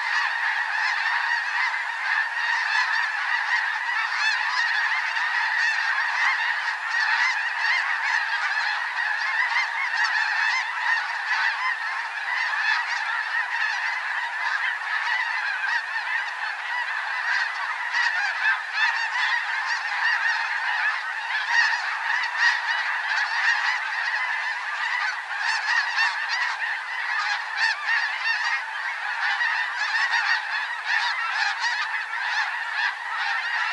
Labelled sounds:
Snow Goose (Anser caerulescens)
- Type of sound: call